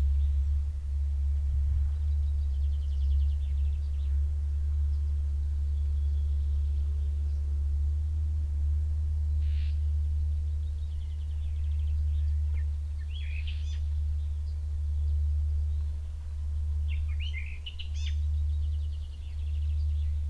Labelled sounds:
Eurasian Blackcap (Sylvia atricapilla)
- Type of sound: song